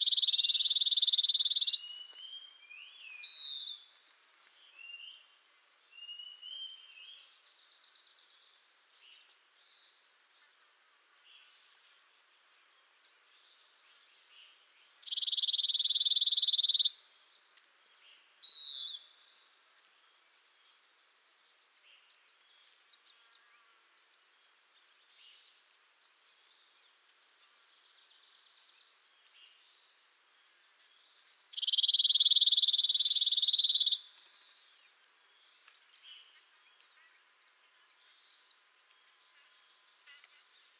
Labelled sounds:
Chipping Sparrow (Spizella passerina)
- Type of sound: song